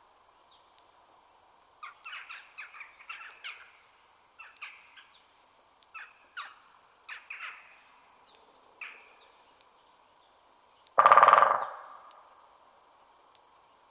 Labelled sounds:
Great Spotted Woodpecker (Dendrocopos major)